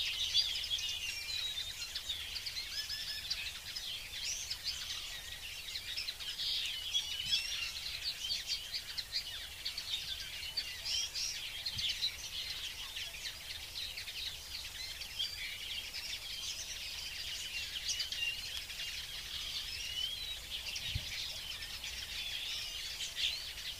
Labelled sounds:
Common Linnet (Linaria cannabina)